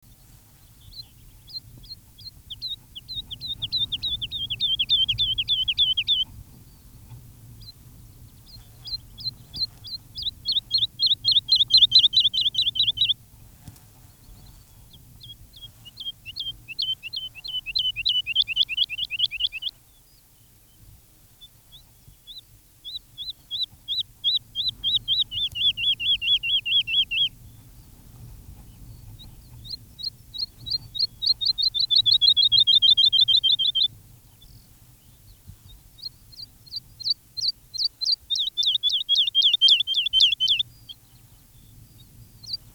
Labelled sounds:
Woodlark (Lullula arborea)
- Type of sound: song
- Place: Cévennes National Park (near Vebron), Lozère, Languedoc-Roussillon, France
- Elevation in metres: 1100
- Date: 1992-07-14 09:00